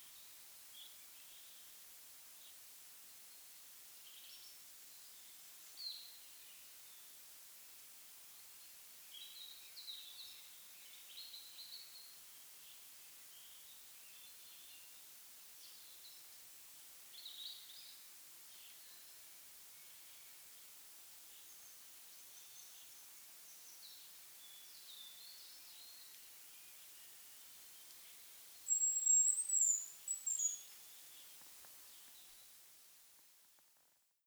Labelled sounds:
Hazel Grouse (Tetrastes bonasia)
- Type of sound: song